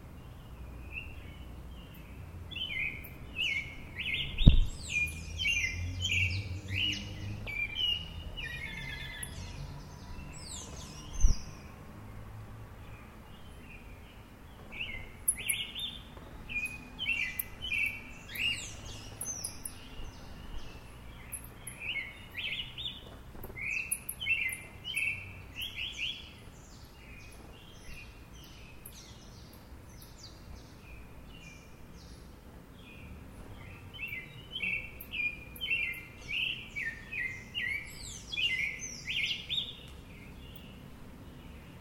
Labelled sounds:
Black-billed Thrush (Turdus ignobilis)
- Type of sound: dawn song